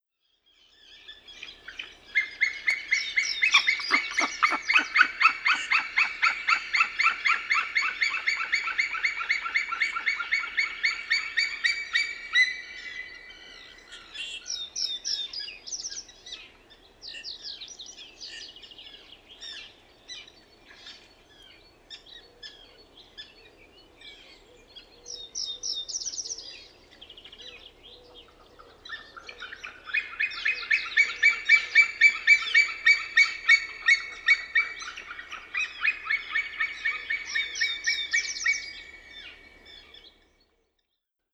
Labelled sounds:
White-tailed Eagle (Haliaeetus albicilla)
- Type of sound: call
- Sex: female, male
- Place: Fårskäret, Nordmaling Municipality, Västerbottens län, Sweden
- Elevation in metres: 0
- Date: 2021-05-12 06:00
- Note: Concealed microphones at a lake shore, eagles perched in tree above. No breeding locality